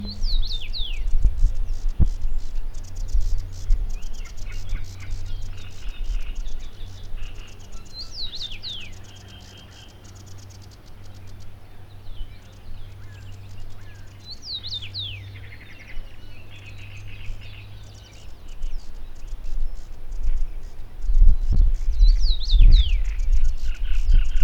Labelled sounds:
Common Rosefinch (Carpodacus erythrinus)
- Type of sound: song
- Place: Gmina Radzymin (near Popielarze), Wołomin County, Masovian Voivodeship, Poland
- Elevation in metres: 80
- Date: 2014-06-07 07:30